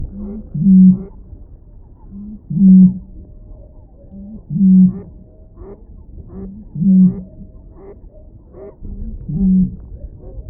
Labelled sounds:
Eurasian Bittern (Botaurus stellaris)
- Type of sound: song
- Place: Vauvert, Gard, Occitanie, France
- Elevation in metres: 0
- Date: 2017-03-11 06:30